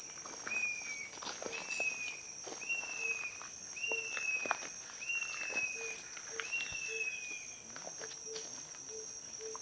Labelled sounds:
Long-tailed Hawk (Urotriorchis macrourus)
- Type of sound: masl approx call
- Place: Atewa Farmbush, Sagyimase, Ghana
- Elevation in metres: 500
- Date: 2021-10-29 08:00